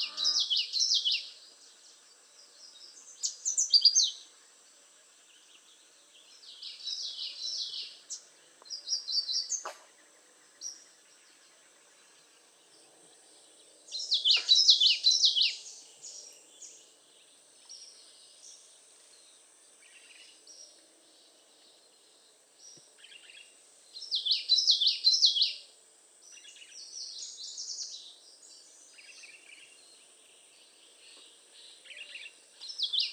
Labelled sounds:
American Yellow Warbler (Setophaga aestiva)
- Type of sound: song